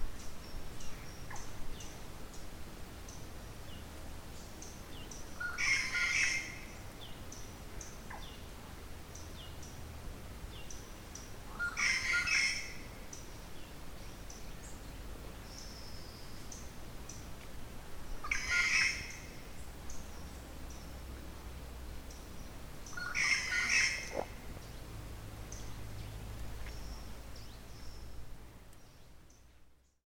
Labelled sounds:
Grey Treepie (Dendrocitta formosae)
- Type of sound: call